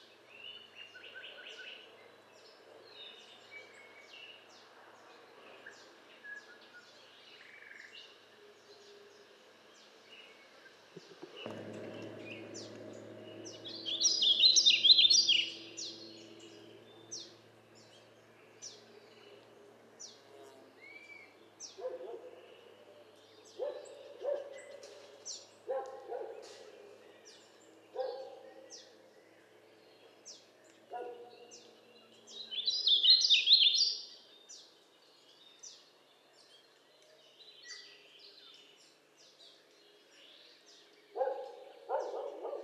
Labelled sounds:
Warbling Vireo (Vireo gilvus)